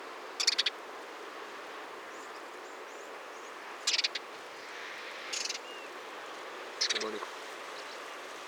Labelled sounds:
House Sparrow (Passer domesticus)
- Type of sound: "Halimodendri-like call", call
- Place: Île-de-Sein, Finistère, Bretagne, France
- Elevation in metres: 0
- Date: 2020-09-02 08:00